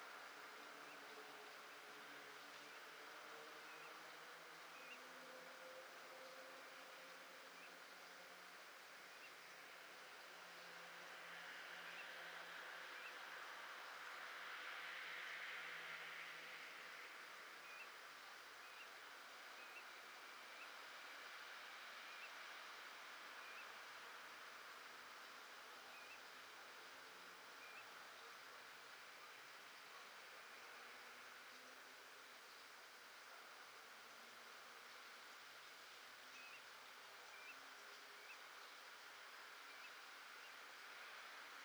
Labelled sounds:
Common Ringed Plover (Charadrius hiaticula)
- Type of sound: nocturnal flight call
- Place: Vigo, Pontevedra, Galicia, Spain
- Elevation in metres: 30
- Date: 2024-04-21 02:28